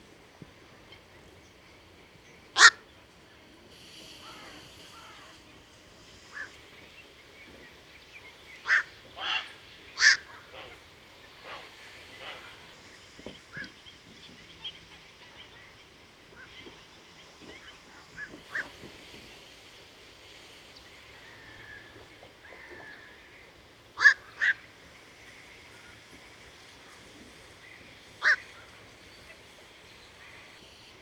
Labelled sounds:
Black-crowned Night Heron (Nycticorax nycticorax)
- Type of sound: flight call
- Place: Saint-Laurent-d'Aigouze, Gard, Occitanie, France
- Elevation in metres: 0
- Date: 2017-08-05 07:00